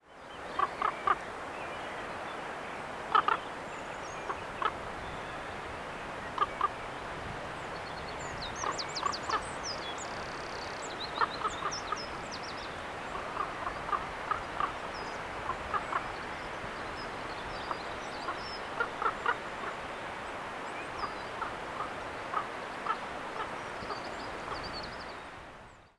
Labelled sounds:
Northern Raven (Corvus corax)
- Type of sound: alarm call
- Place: Alleuze, Cantal, Auvergne Rhône-Alpes, France
- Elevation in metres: 750
- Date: 2016-04-09 19:30